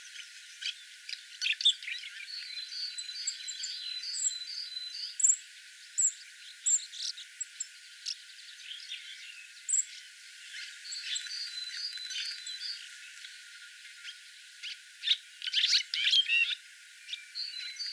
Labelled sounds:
Red-rumped Swallow (Cecropis daurica)
- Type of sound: song